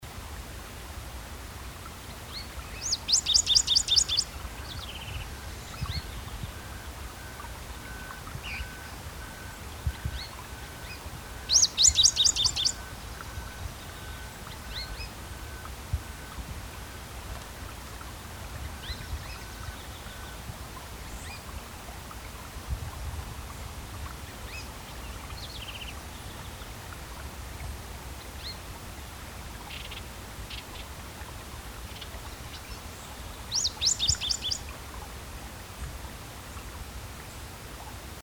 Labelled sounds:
White-winged Brushfinch (Atlapetes leucopterus)
- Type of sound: song
- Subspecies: paynteri
- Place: Zamora-Chinchipe: 1 km N Valladolid, Ecuador
- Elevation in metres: 1770
- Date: 2012-08-30 06:14